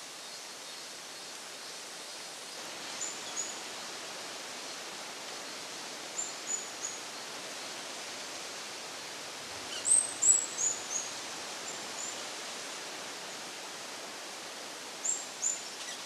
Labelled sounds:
Golden-spangled Piculet (Picumnus exilis)